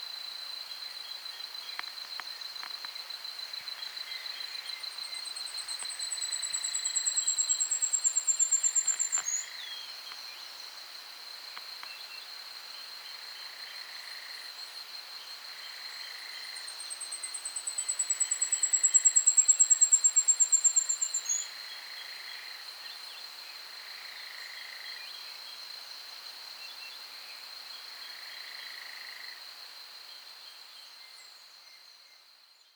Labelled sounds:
Indigo Flowerpiercer (Diglossa indigotica)
- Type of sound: song